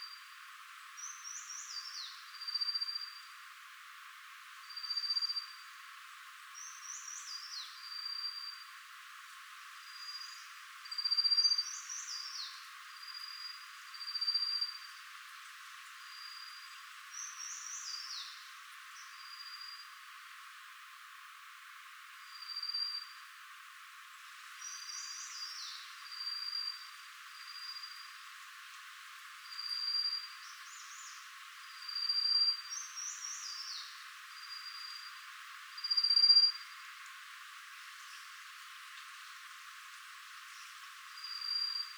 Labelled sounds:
Rufous-faced Warbler (Abroscopus albogularis)
- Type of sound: song